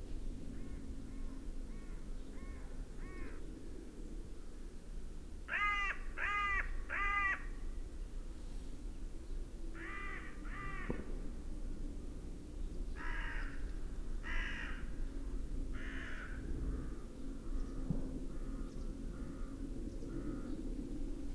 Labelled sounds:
Carrion Crow (Corvus corone)
- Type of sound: call